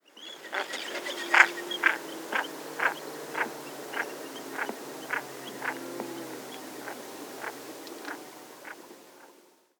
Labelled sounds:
Red-breasted Merganser (Mergus serrator)
- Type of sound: flight call
- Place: Oppdal, Sør-Trøndelag, Norway
- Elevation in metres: 1100
- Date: 2015-06-30 07:00